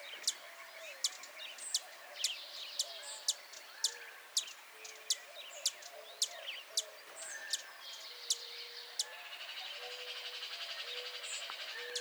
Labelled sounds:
Broad-tailed Hummingbird (Selasphorus platycercus)
- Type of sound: call